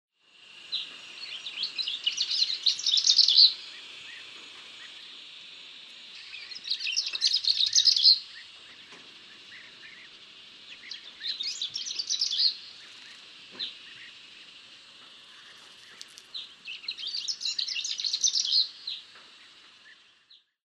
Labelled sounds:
Cape Grassbird (Sphenoeacus afer)
- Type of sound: song
- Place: Kurisa Moya, Tzaneen, Limpopo, South Africa
- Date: 2013-02-04 17:00